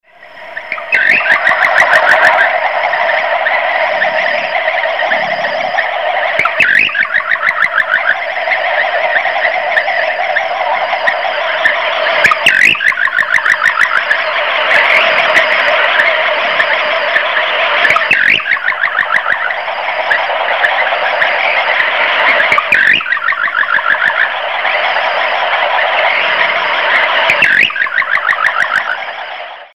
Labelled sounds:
Little Nightjar (Setopagis parvula)
- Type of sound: call
- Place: Rio Formosinho, Bonito, Mato Grosso do Sul, Brazil
- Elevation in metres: 320
- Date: 2004-01-08 20:30